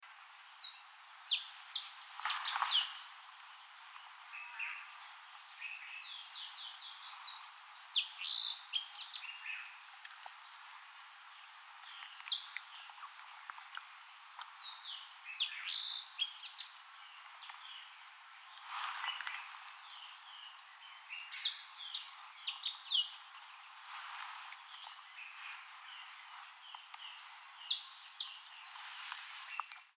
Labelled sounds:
Western Citril (Crithagra frontalis)
- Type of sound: song
- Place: Gwassi Hills, Kenya
- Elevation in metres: 2150
- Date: 2015-10-29 13:30